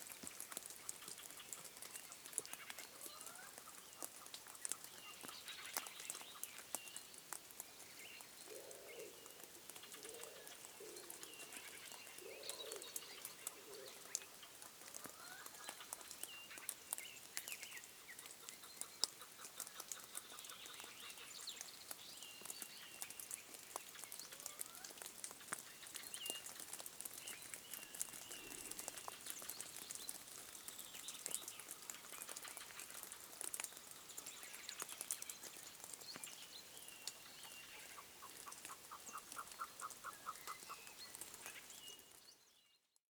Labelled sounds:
White-winged Grosbeak (Mycerobas carnipes)
- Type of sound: call